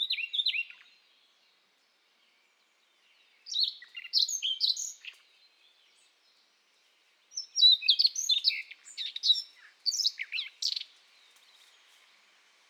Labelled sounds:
Siberian Rubythroat (Calliope calliope)
- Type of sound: song